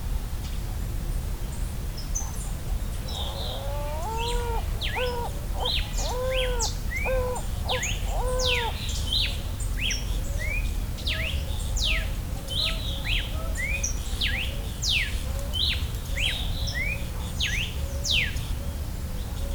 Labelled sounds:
Red-cowled Cardinal (Paroaria dominicana)
- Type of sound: song
- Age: adult
- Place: Reserva do Setor Sítio de Recreio Caraíbas-Goiânia, Goiás, Brazil
- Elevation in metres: 750
- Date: 2023-06-25 10:12
- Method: in the hand